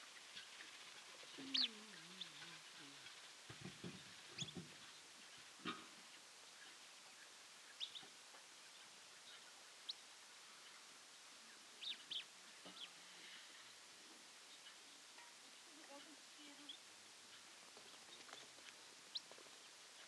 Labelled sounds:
Richard's Pipit (Anthus richardi)
- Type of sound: nocturnal flight call, at dawn
- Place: Chandmani, Khovd, Mongolia
- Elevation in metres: 3200
- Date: 2022-08-26 06:00